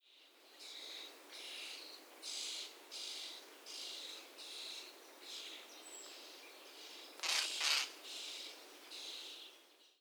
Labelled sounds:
Common Starling (Sturnus vulgaris)
- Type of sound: begging call, flight call, hatchling or nestling
- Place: ROD Browarnik (near Tychy), Tychy, śląskie, Poland
- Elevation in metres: 260
- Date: 2020-05-13 16:40